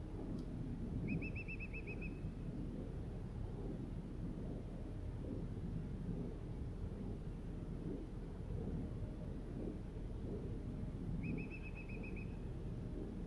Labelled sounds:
Eurasian Whimbrel (Numenius phaeopus)
- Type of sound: nocturnal flight call
- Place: Radenac, Morbihan, Bretagne, France
- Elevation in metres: 100
- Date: 2020-08-07 02:00